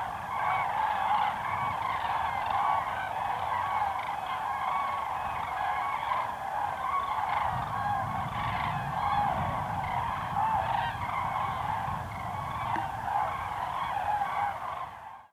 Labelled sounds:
Common Crane (Grus grus)